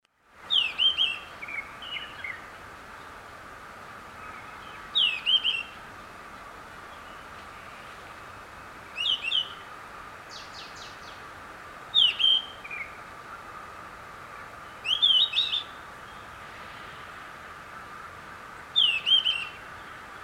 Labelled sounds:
Yellow-rumped Flycatcher (Ficedula zanthopygia)
- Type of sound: song
- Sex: male
- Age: adult
- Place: Beijing, Bei Jing Shi, China
- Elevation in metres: 40
- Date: 2022-05-21 07:12